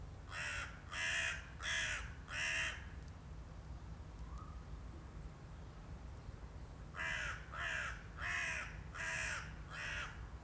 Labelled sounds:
Hooded Crow (Corvus cornix)
- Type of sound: call
- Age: adult
- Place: Lerwick, Shetland Islands, Scotland, United Kingdom
- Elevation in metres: 20
- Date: 2024-02-08 12:30
- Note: Calls from bird at edge of large garden